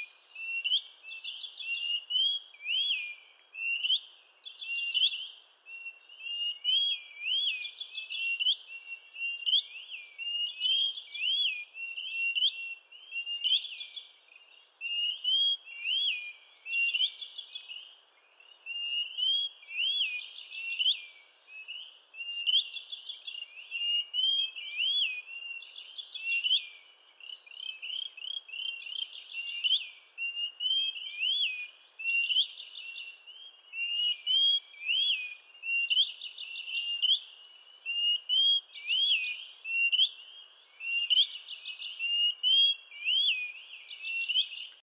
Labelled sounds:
Greater Pewee (Contopus pertinax)
- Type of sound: dawn song